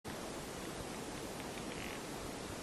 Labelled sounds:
Red-crested Cotinga (Ampelion rubrocristatus)
- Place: Bosque Ampay, Apurimac, Peru
- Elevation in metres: 3430
- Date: 2006-04-24 10:00